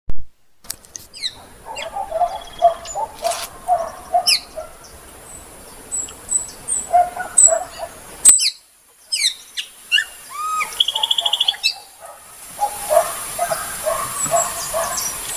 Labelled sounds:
Austral Blackbird (Curaeus curaeus)
- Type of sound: song
- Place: Olmué, Quinta Región, Chile
- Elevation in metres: 300
- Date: 2007-03-31 09:46